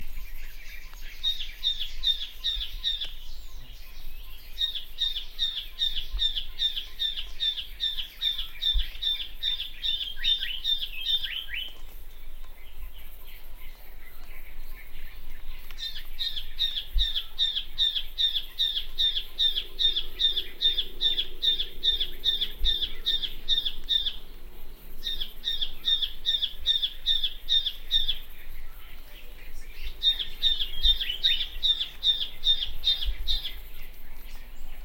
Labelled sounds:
Rwenzori Apalis (Oreolais ruwenzorii)
- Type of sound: song
- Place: Kahuzi-Biega National Park, Mount Bugulumiza, Congo (Democratic Republic)
- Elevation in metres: 2400
- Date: 2012-04-23